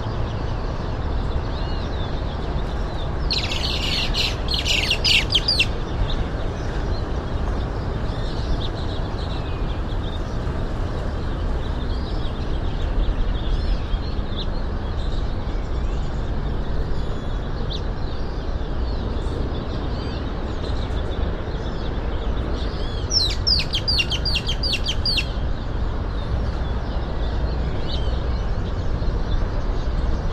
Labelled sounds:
Social Flycatcher (Myiozetetes similis)
- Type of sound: song